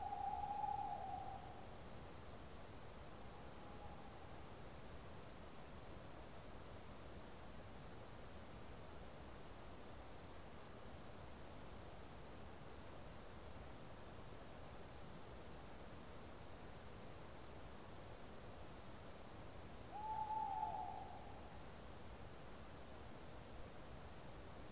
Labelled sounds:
Tawny Owl (Strix aluco)
- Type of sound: song